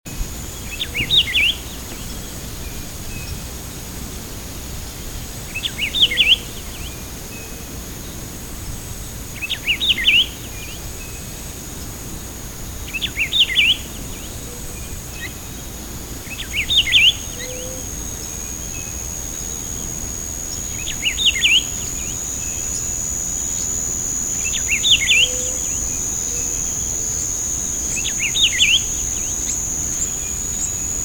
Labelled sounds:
Rufous-browed Peppershrike (Cyclarhis gujanensis)
- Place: SFF Los Colorados, Colombia
- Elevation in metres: 300
- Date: 1996-01-08